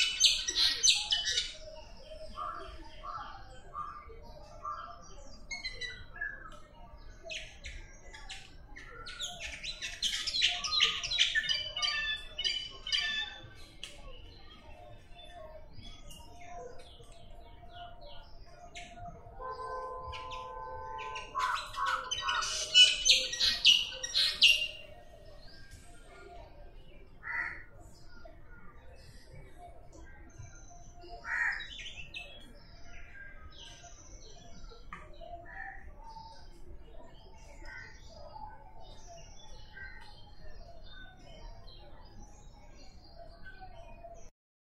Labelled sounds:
Hair-crested Drongo (Dicrurus hottentottus)
- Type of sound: call